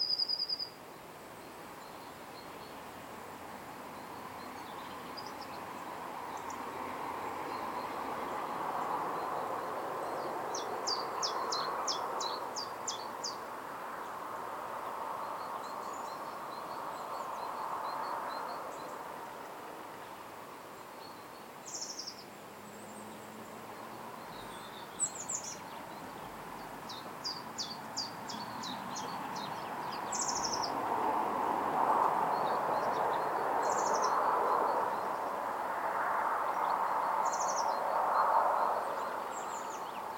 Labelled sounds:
Eurasian Blue Tit (Cyanistes caeruleus)